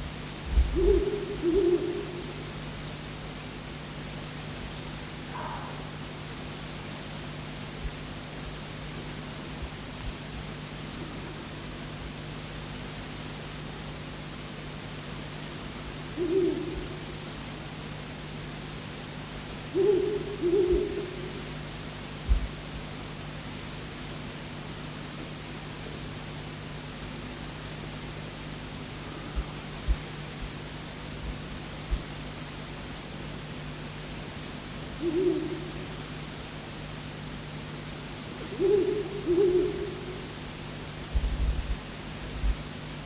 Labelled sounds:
Pere David's Owl (Strix davidi)
- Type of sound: song